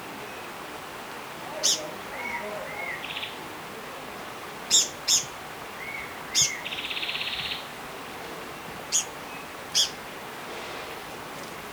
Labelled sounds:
Grey-capped Warbler (Eminia lepida)